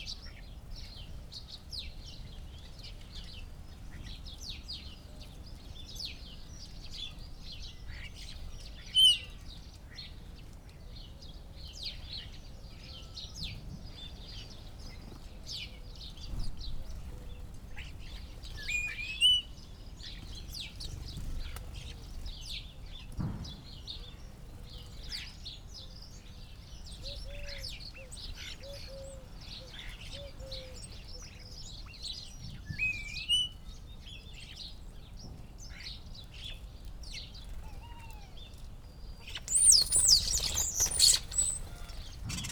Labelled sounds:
Common Starling (Sturnus vulgaris)
- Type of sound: call